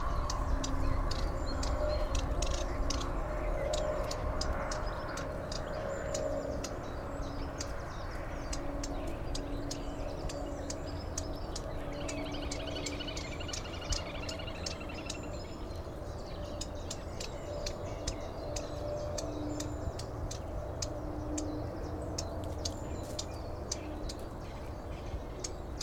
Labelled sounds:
Moustached Warbler (Acrocephalus melanopogon)
- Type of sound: call
- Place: Cascina Felisetta, Solarolo R., Cremona, Italy
- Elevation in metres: 28
- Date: 2011-03-12 8:30